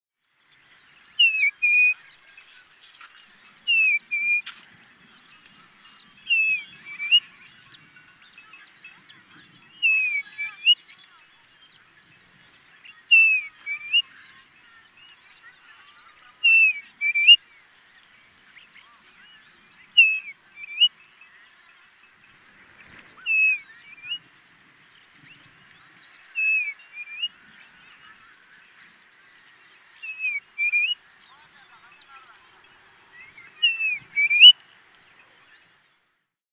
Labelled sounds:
Rufous-naped Lark (Mirafra africana)
- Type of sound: song
- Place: Eluanata dam, Monduli, Tanzania
- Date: 2019-10-29 17:30